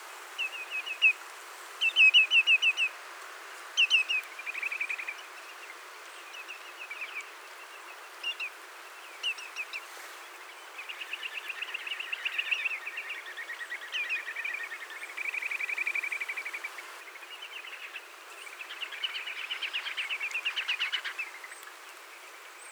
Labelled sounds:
Lesser Yellowlegs (Tringa flavipes)
- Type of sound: call
- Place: Prime Hook, DE, United States
- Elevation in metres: 0
- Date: 2011-05-01 08:22